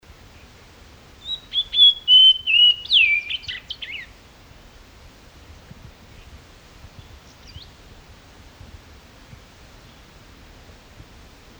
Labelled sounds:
Blue-black Grosbeak (Cyanoloxia cyanoides)
- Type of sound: call, song
- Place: Rio Bravo Research Area, Orange Walk Dist., Belize
- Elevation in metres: 100
- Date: 1994-02-16
- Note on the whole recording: Natural song, calls from two birds (countersinging?)